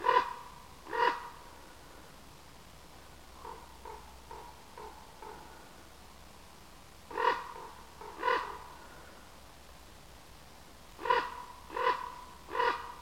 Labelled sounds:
Northern Raven (Corvus corax)
- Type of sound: duet
- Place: Ringsted, Ringsted Municipality, Region Zealand, Denmark
- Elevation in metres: 30
- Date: 2022-09-24 16:15